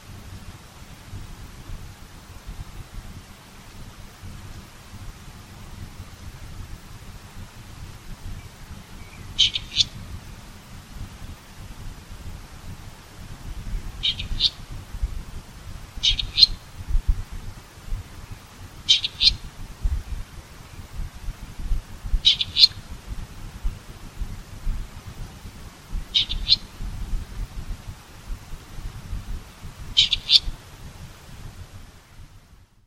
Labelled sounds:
Grey Partridge (Perdix perdix)
- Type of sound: song